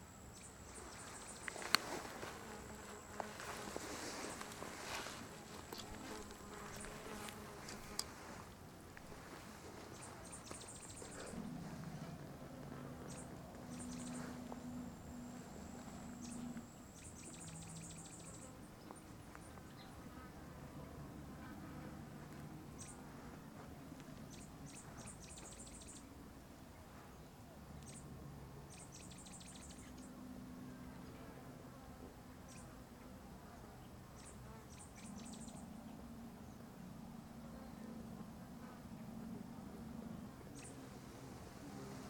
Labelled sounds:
Stripe-headed Sparrow (Peucaea ruficauda)
- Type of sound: song